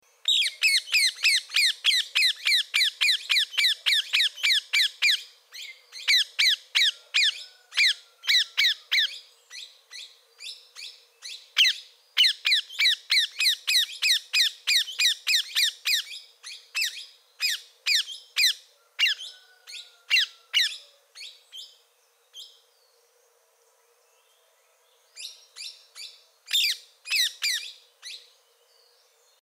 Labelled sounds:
Plum-headed Parakeet (Psittacula cyanocephala)
- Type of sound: call, song
- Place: Aldona, North Goa, Goa, India
- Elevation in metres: 0
- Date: 2012-06-22 07:35